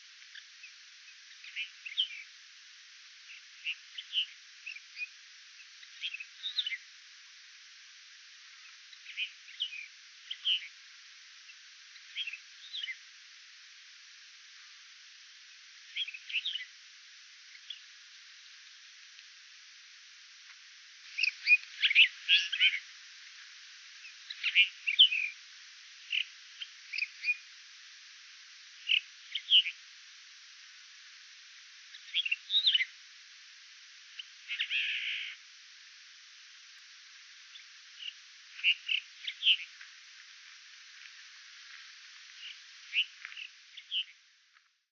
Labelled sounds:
Desert Finch (Rhodospiza obsoleta)
- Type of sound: song
- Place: HaArava Region, Be'er Sheva, South District, Israel
- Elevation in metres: -150
- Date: 2018-03-02 11:16
- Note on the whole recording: Male, some filtering